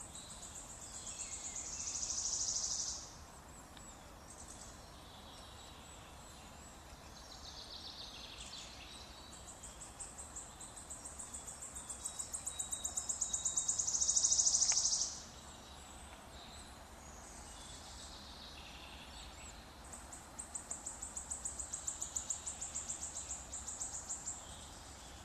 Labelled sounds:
Wood Warbler (Phylloscopus sibilatrix)